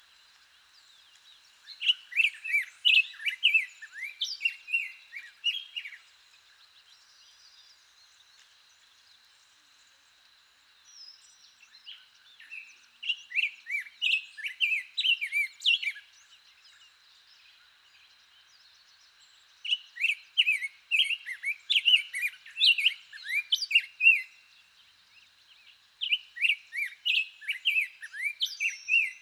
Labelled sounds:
Black-headed Grosbeak (Pheucticus melanocephalus)
- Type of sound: song
- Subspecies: melanocephalus
- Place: MEX OAX MONTE ALBAN, Mexico
- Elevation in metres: 1800
- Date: 2022-07-05 07:49